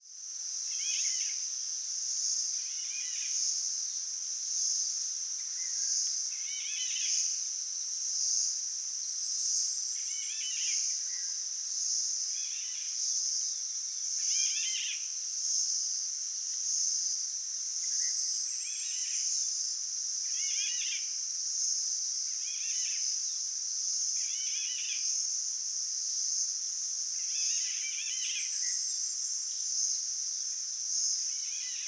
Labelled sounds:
Slender-billed Oriole (Oriolus tenuirostris)
- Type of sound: call
- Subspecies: tenuirostris
- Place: Chiang Dao Wildlife Sanctuary, Den Ya Khat substation, Chiang Dao District, Chiang Mai, Thailand
- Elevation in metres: 1100
- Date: 2022-04-12 11:30